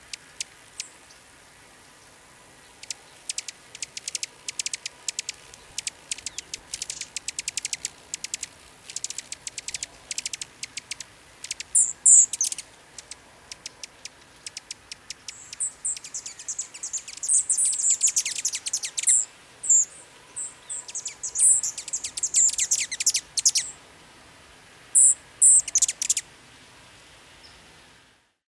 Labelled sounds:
Allen's Hummingbird (Selasphorus sasin)
- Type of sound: flight call